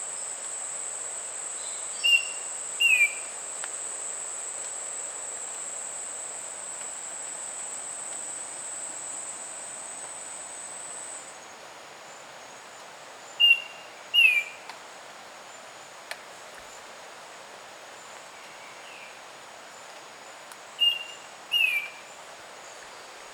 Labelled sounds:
Chestnut-backed Antbird (Poliocrania exsul)
- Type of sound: song